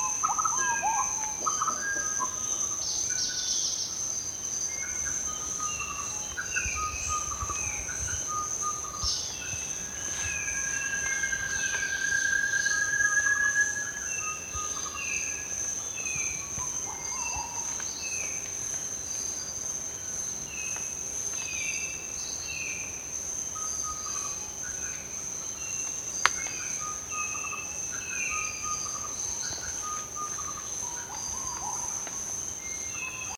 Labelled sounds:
Song Wren (Cyphorhinus phaeocephalus)
- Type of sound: song